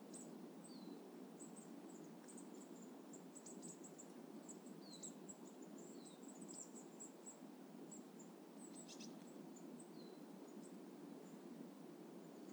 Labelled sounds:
Marsh Tit (Poecile palustris)
- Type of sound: call